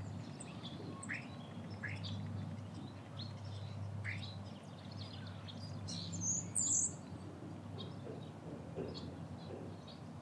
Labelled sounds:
Common Starling (Sturnus vulgaris)